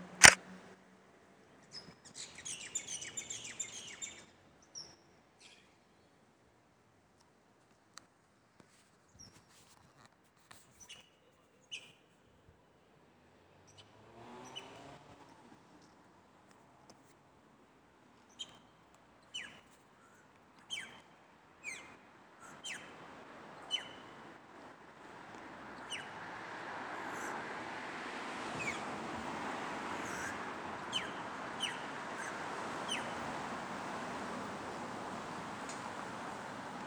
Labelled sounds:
Australasian Figbird (Sphecotheres vieilloti)
- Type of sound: song